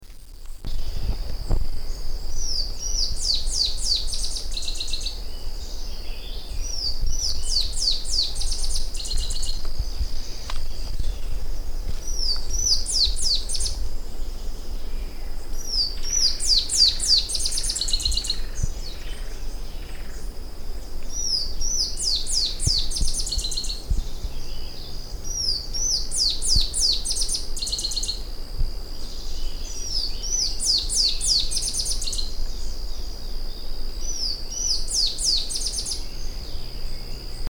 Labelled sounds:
Choco Brushfinch (Atlapetes crassus)
- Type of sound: song
- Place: Mindo, Pichincha, Ecuador
- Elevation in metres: 1400
- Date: 2005-05-30 7:40